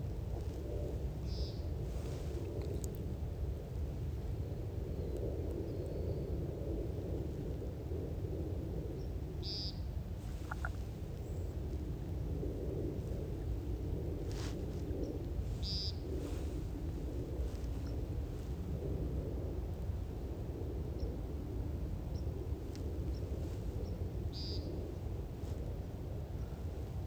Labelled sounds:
American Woodcock (Scolopax minor)
- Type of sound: call
- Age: adult
- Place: BARC--airport (sanctioned groups only), United States
- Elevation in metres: 40
- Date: 2024-02-21 18:19
- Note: The bird was in a field approximately 50 meters from me